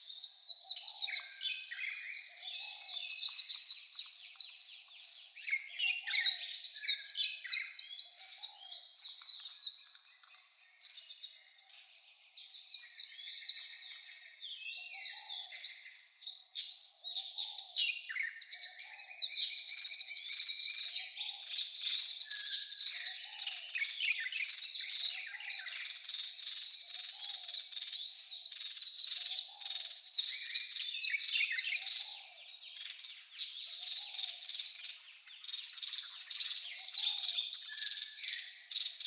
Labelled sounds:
Swinhoe's White-eye (Zosterops simplex)
- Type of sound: dawn song